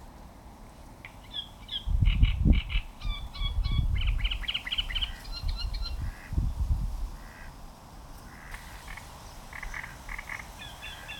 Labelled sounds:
Great Reed Warbler (Acrocephalus arundinaceus)
- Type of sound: song